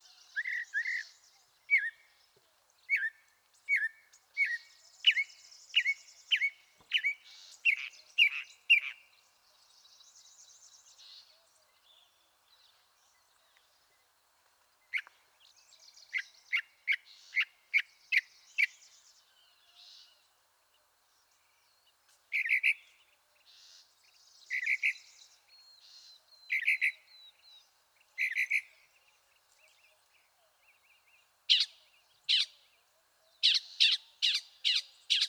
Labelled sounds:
Northern Mockingbird (Mimus polyglottos)
- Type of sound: imitation, song
- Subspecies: polyglottos
- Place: Guadalupe Hidalgo, Soledad Etla, Oaxaca, Mexico
- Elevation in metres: 1600
- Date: 2022-05-24 08:24
- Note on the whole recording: wildtronics mono amplified Tascam Dr05 ciccadas singing